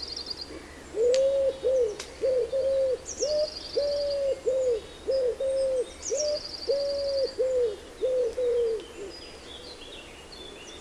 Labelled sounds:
Common Wood Pigeon (Columba palumbus)
- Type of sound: song